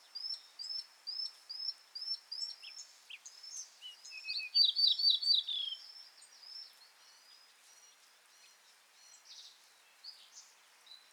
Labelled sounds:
Bluethroat (Luscinia svecica)
- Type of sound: song